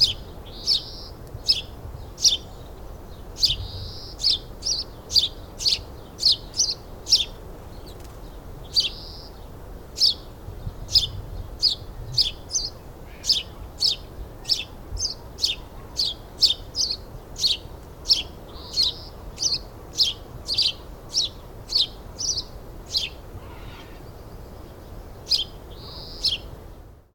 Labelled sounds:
House Sparrow (Passer domesticus)
- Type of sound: song